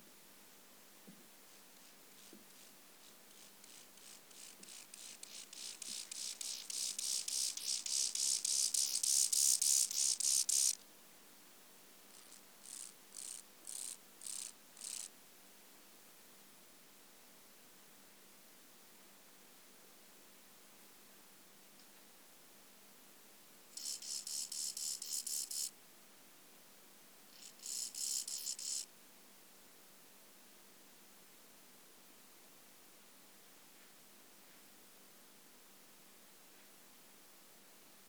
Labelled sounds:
Chorthippus mollis
- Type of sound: calling song